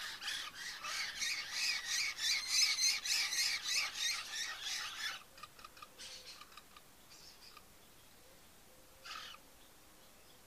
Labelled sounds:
Lesser Kestrel (Falco naumanni)